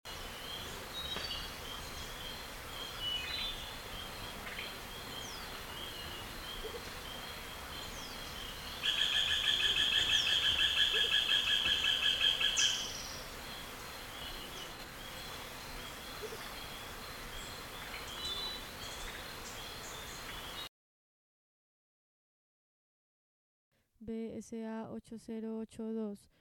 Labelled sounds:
Golden-olive Woodpecker (Colaptes rubiginosus)
- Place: Vereda El Laurel, Hacienda Termópilas, Colombia
- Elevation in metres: 2250
- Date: 2002-02-27